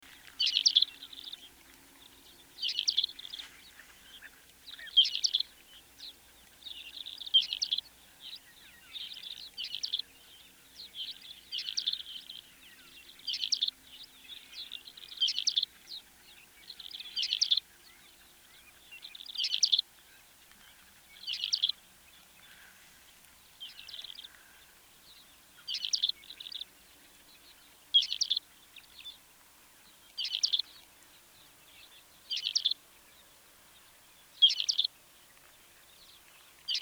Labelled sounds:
Chestnut-backed Sparrow-Lark (Eremopterix leucotis)
- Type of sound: song
- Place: Aledeghe WIldlife Reserve, Ethiopia
- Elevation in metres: 800
- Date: 2014-12-26 06:30
- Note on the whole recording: natural vocalization; song during a prolonged flight display in which the bird fluttered in a large circle about 50m off the ground in heavily grazed grasslands with a few scattered trees